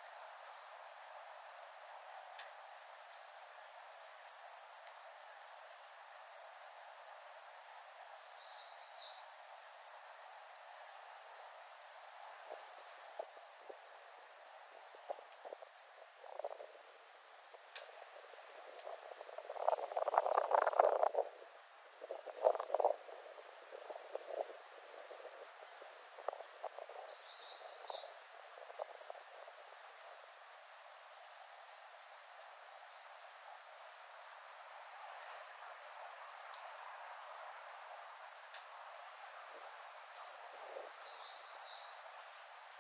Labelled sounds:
Black-throated Grey Warbler (Setophaga nigrescens)
- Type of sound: song